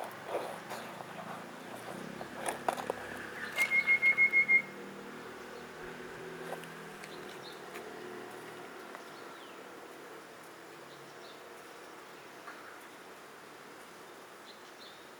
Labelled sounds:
Rufous-capped Babbler (Cyanoderma ruficeps)
- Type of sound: song